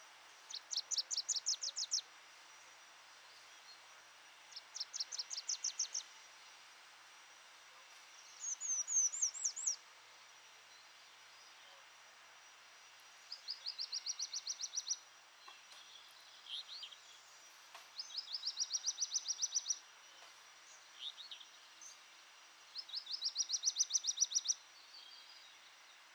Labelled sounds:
Wilson's Warbler (Cardellina pusilla)
- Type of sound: song
- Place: Steven's Institute Cliffs, Hoboken, Hudson County, New Jersey, United States
- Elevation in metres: 20
- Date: 2017-05-17 08:30
- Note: Two different males calling in proximity - each bird singing a different stereoptype of WIWA song